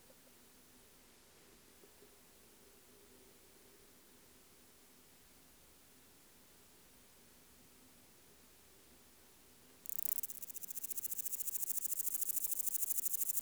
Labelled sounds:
Omocestus haemorrhoidalis
- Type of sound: calling song, courtship song
- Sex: male
- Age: adult
- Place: Eschede, Military grounds Rheinmetall, Germany
- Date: 1993-09-02
- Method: studio recording
- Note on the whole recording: 2m,roep, soms balts, in bakje z.lamp, 19,9°C, setting:4,5